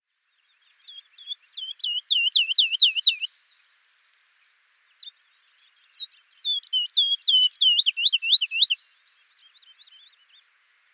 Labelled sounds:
Woodlark (Lullula arborea)
- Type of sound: song
- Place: Heemskerk, Heemskerk, North Holland, Netherlands
- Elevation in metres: 0
- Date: 2020-09-11 8:00